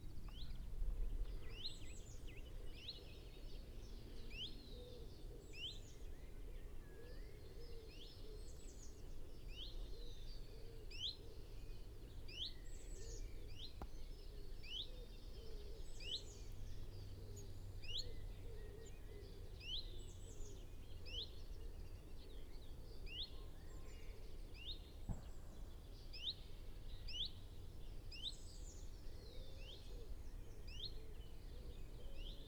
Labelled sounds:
Common Chiffchaff (Phylloscopus collybita)
- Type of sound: call, song
- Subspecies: collybita
- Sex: female, male
- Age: adult
- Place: Ryedale District (near East Lutton), North Yorkshire, England, United Kingdom
- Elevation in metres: 100
- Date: 2022-04-21 07:43
- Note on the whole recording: Chiffchaff call ... song ... not edited ... background noise ... pair at nest